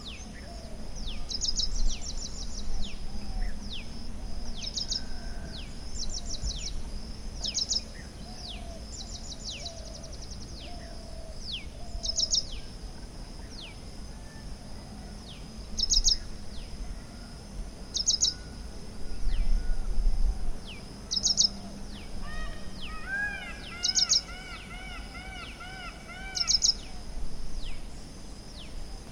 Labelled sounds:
Grey-breasted Prinia (Prinia hodgsonii)
- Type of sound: call
- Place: ICRISAT, Telangana, India
- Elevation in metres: 550
- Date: 2019-07-24 09:00